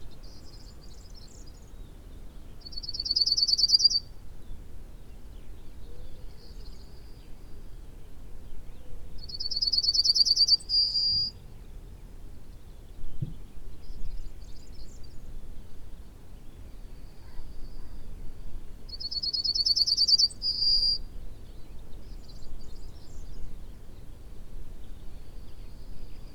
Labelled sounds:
Yellowhammer (Emberiza citrinella)
- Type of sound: song
- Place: Ryedale (near West Lutton), North Yorkshire, England, United Kingdom
- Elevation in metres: 100
- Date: 2013-03-17 07:37